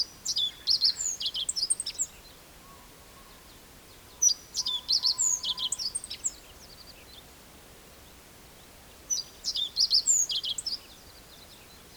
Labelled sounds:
Meadow Bunting (Emberiza cioides)